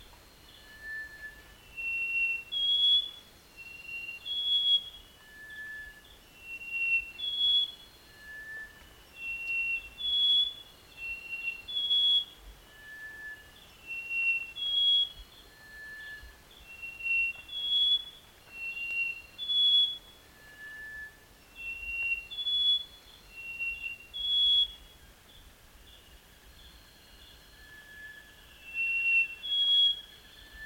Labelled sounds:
Chestnut-breasted Wren (Cyphorhinus thoracicus)
- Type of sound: song